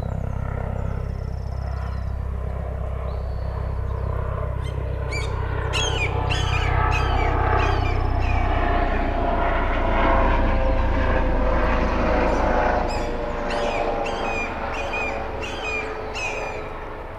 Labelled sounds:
Red-shouldered Hawk (Buteo lineatus)
- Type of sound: call